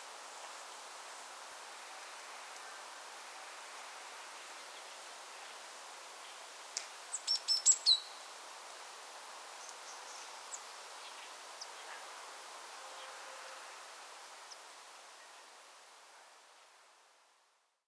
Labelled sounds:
Japanese Tit (Parus minor)